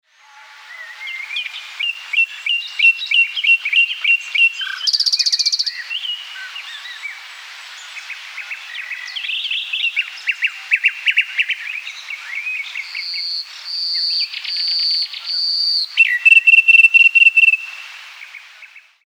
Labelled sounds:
Common Nightingale (Luscinia megarhynchos)
- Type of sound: song
- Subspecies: golzii
- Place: Beldersay, Uzbekistan
- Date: 2005-05-18